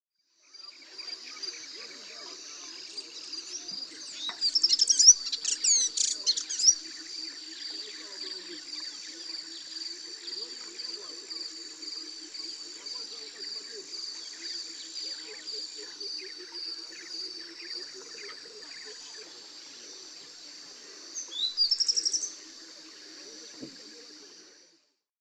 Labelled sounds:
Swamp Flycatcher (Muscicapa aquatica)
- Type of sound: song
- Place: Lake Mweru around Chabilikila, Luapula province, Zambia
- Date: 2016-09-18 06:30